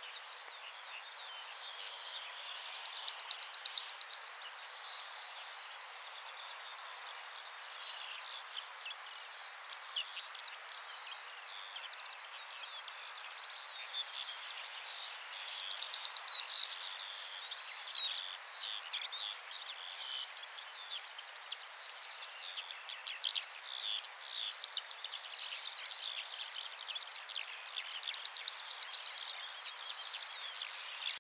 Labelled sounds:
Yellowhammer (Emberiza citrinella)
- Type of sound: song